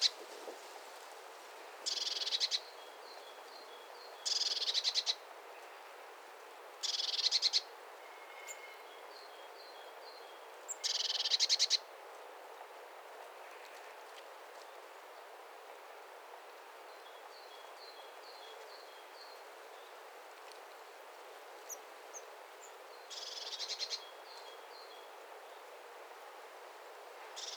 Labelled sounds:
Eurasian Blue Tit (Cyanistes caeruleus)